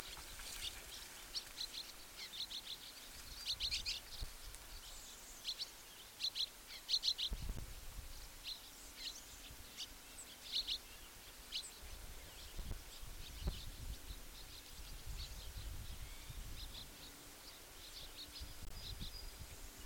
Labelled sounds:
Barn Swallow (Hirundo rustica)
- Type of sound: call
- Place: Clallam County, Washington, United States
- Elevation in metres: 0
- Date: 2020-08-10 10:07
- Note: habitat: on the lagoon side of a sand spit on the straight of juan de fuca. grassy spit and wetland with a large mixed flock of barn and tree swallows. some birds were flying low above the grass foraging on insets and the mic was pointed at a group of the members perched on top of cattails. male, female, and juveniles all present